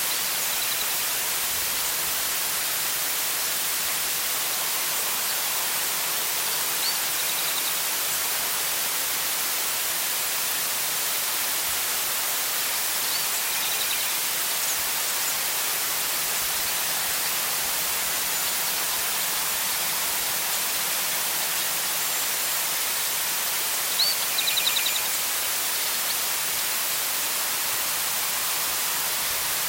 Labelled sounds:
Eastern Towhee (Pipilo erythrophthalmus)
- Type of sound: song
- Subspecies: erythrophthalmus
- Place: Parker River National Wildlife Refuge, Plum Island, Essex County, Massachusetts, United States
- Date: 2015-08-15 16:45